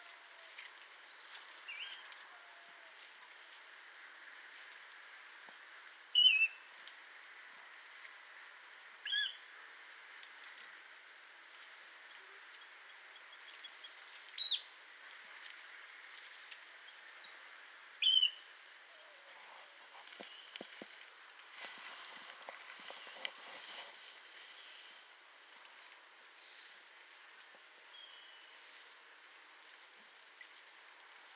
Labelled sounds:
Water Rail (Rallus aquaticus)
- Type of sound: call